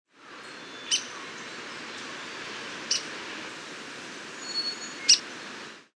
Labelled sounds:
Hairy Woodpecker (Leuconotopicus villosus)
- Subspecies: extimus